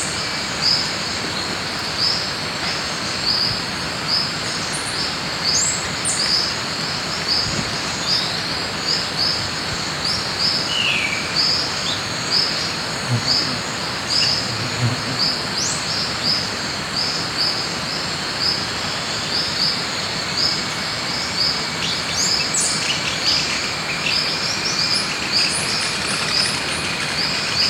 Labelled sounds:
Russet Antshrike (Thamnistes anabatinus)
- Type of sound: call